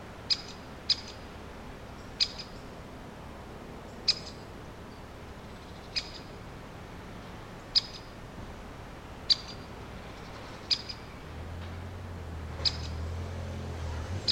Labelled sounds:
Great Spotted Woodpecker (Dendrocopos major)
- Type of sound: call